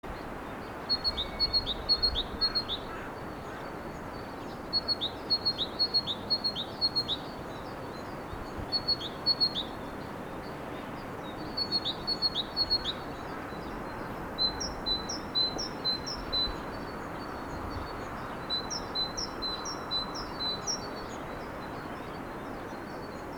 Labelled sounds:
Great Tit (Parus major)
- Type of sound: song
- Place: Cheboksary, gorod Cheboksary, Республика Чувашская - Чувашия, Russian Federation
- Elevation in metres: 190
- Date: 2016-03-13 12:00